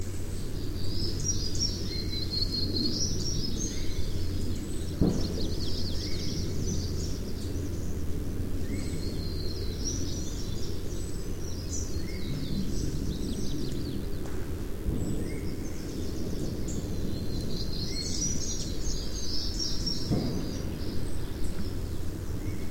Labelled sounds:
Townsend's Warbler (Setophaga townsendi)
- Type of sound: song
- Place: Mex DF entrance Desierto de los Leones, Mexico
- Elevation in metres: 2900
- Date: 2014-04-11 10:30